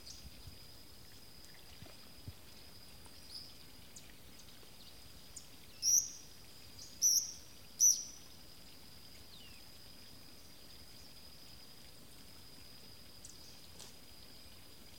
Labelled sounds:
Yellow-olive Flatbill (Tolmomyias sulphurescens)
- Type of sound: song
- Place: Nova Canaã, Bahia, Brazil
- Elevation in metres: 800
- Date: 2017-05-07 09:30